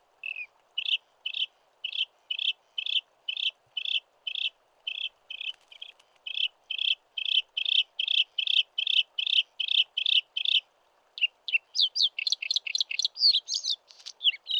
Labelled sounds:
Bluethroat (Luscinia svecica)
- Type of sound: song